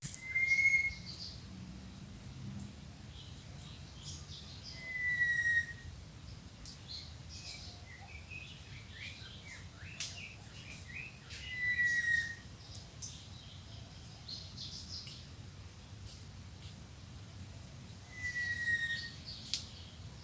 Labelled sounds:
Mangrove Robin (Peneothello pulverulenta)
- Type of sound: song
- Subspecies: alligator
- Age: adult
- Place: East Point, Darwin Municipality, Northern Territory, Australia
- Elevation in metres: 20
- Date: 2022-02-13 09:43
- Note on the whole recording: territorial singing